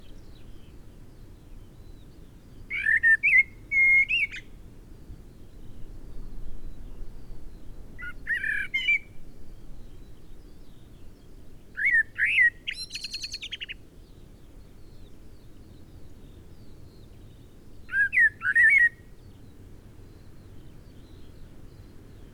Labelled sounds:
Common Blackbird (Turdus merula)
- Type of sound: song
- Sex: male
- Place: Ryedale District (near Helperthorpe), North Yorkshire, England, United Kingdom
- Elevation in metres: 80
- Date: 2014-04-20 07:09